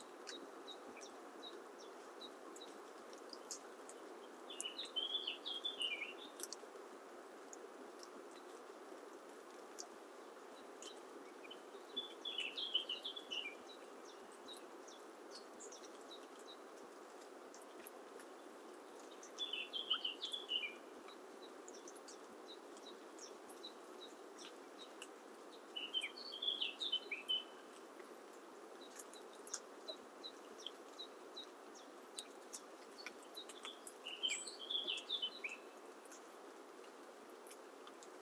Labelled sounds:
Eurasian Blackcap (Sylvia atricapilla)
- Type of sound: song